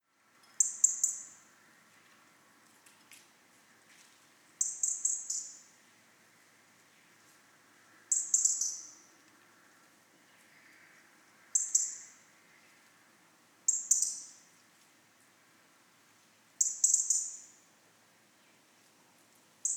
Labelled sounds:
European Robin (Erithacus rubecula)
- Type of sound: call
- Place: Cordes-sur-Ciel, Tarn, Occitanie, France
- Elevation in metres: 280
- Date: 2020-11-18 07:15
- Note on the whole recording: High-pass filtered (1500Hz, 6dB). d100 + 2x clippy em172